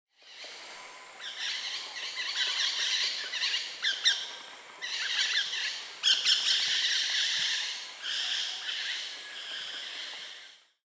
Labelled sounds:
Painted Parakeet (Pyrrhura picta)